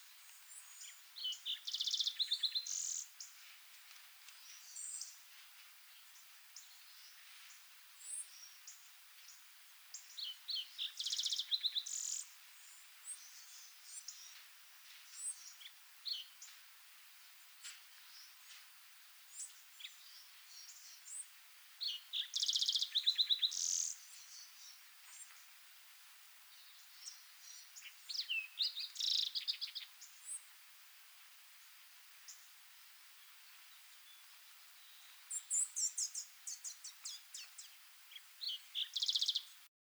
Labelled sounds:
Green-tailed Towhee (Pipilo chlorurus)